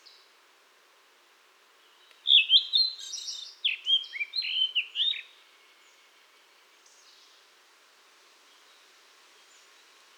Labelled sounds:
Green-backed Flycatcher (Ficedula elisae)
- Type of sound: song